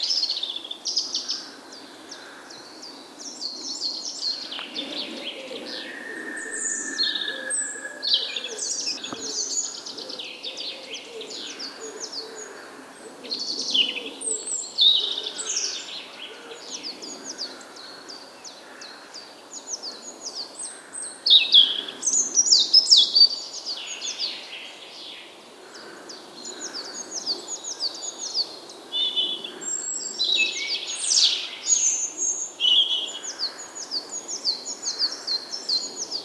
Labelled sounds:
European Robin (Erithacus rubecula)
- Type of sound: song